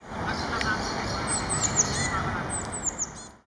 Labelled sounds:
Common Blackbird (Turdus merula)
- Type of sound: call
- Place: Jardins du Trocadéro, Paris, Île-de-France, France
- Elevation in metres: 40
- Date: 2017-04-01 17:59
- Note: Loud outburst beneath the Blue Tit calls